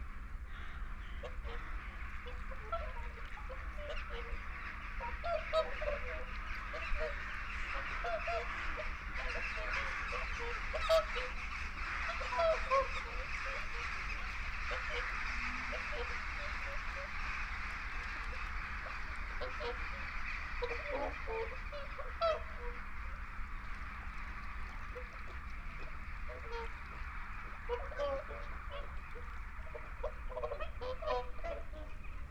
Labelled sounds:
Whooper Swan (Cygnus cygnus)